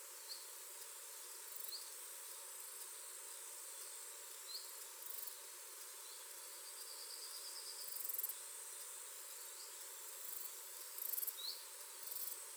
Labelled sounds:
Common Chiffchaff (Phylloscopus collybita)